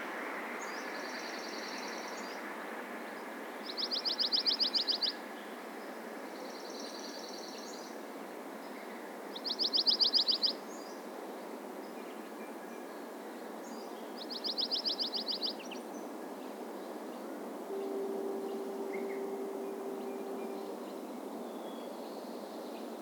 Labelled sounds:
Dark-eyed Junco (Junco hyemalis)
- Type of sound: song